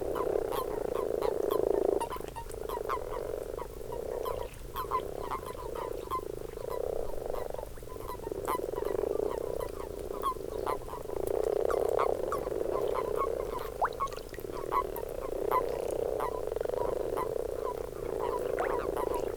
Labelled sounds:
Common Frog (Rana temporaria)
- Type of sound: advertisement call